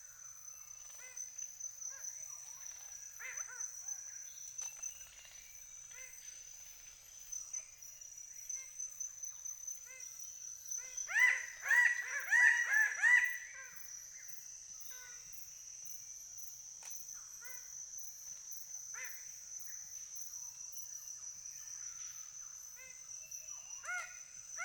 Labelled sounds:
Red Bird-of-paradise (Paradisaea rubra)
- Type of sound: song